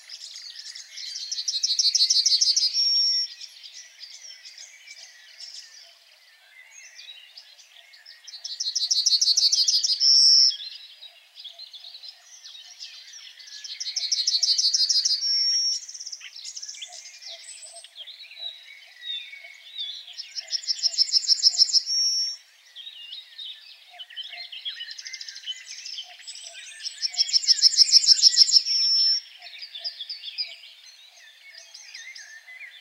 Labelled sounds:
Yellowhammer (Emberiza citrinella)
- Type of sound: song